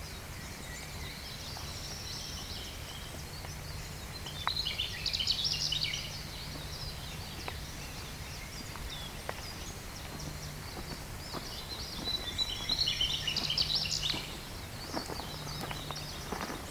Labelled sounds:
Mugimaki Flycatcher (Ficedula mugimaki)
- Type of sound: song